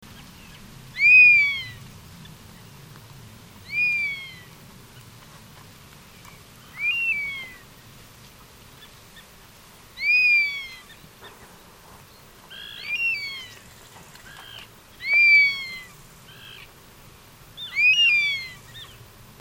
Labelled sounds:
European Honey Buzzard (Pernis apivorus)
- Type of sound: flight call
- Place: Siilinjärvi, Kuopio, Northern Savonia, Finland
- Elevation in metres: 140
- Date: 2002-07-30 11:00
- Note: An adult bird (no notes of sex) flying past